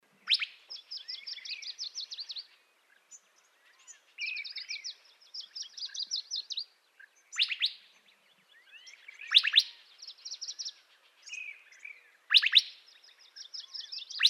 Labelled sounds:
Curve-billed Thrasher (Toxostoma curvirostre)
- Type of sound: call
- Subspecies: celsum
- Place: Portal, Arizona, United States
- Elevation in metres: 1400
- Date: 2015-05-19 04:51
- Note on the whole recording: first calls at dawn